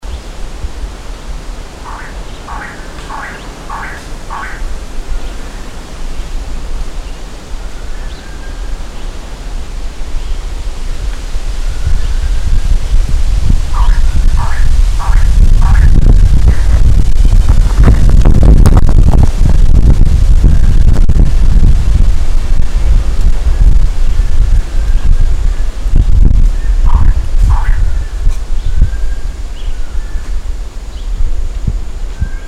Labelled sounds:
Elegant Trogon (Trogon elegans)